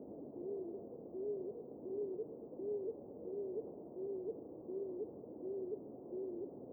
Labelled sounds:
Stock Dove (Columba oenas)
- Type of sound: song
- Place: Wetteraukreis (near Karben), Darmstadt, Hessen, Germany
- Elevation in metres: 110
- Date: 2019-03-22 12:00
- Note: high and low pass filter